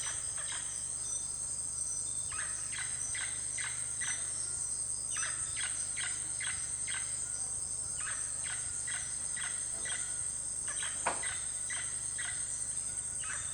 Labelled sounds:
Northern Mealy Amazon (Amazona guatemalae)
- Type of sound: call